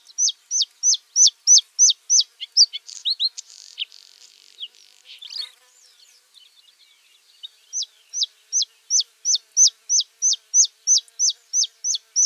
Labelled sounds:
Bluethroat (Luscinia svecica)
- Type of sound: song